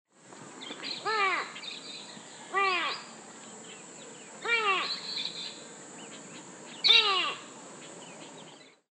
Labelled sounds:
Grey Go-away-bird (Crinifer concolor)
- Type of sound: call
- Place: Omaruru area west, Namibia
- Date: 2016-11-11 8:00